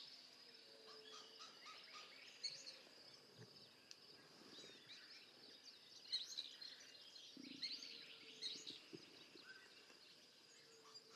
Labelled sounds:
Thick-billed Kingbird (Tyrannus crassirostris)
- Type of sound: call